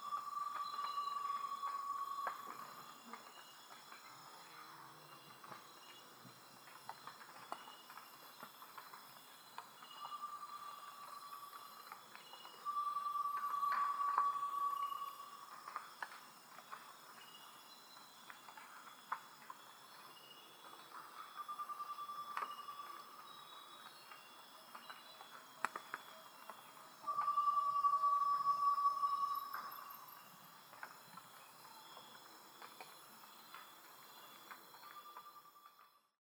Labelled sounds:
Amazonian Pygmy Owl (Glaucidium hardyi)
- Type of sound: song